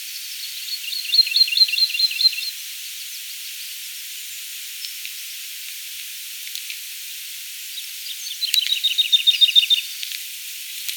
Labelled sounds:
Woodlark (Lullula arborea)
- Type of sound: song
- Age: adult
- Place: Cannock Chase, Staffordshire, England, United Kingdom
- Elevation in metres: 190
- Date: 2020-03-13 09:30
- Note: High pass filter applied